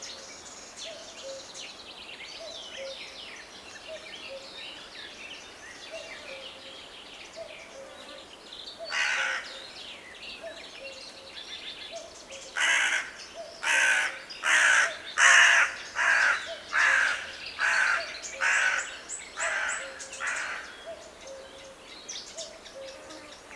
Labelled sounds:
Hooded Crow (Corvus cornix)
- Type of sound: alarm call